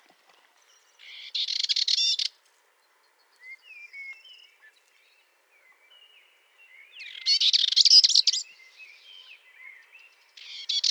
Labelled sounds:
Dartford Warbler (Curruca undata)
- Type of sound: song
- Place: Rogliano, Haute-Corse, Corse, France
- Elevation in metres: 0
- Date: 2019-04-13 07:00